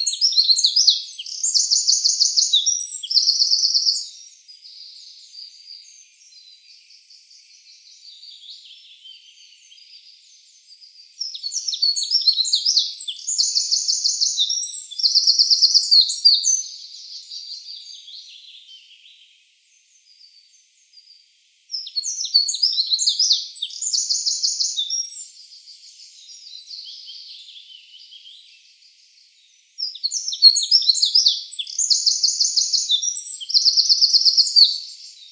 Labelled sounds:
Eurasian Wren (Troglodytes troglodytes)
- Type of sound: song